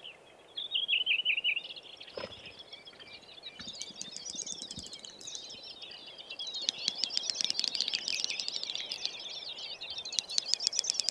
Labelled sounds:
Great Snipe (Gallinago media)
- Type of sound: lekking display male